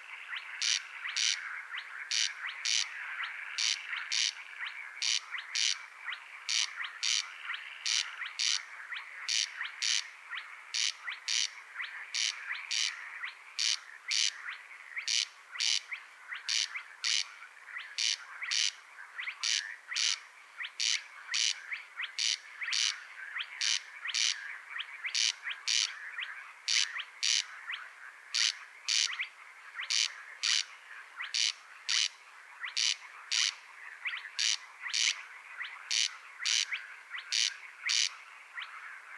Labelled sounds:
Corn Crake (Crex crex)
- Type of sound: song